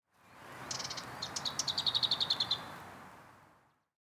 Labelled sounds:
Lesser Whitethroat (Curruca curruca)
- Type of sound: call, song
- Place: Pink Restaurant, Siah Bisheh, Mazandaran Province, Iran
- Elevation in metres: 2200
- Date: 2022-04-18 11:00
- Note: Same bird as XC723182 and XC723194. High-pass filtered. zf8 + smart mini pluggy em272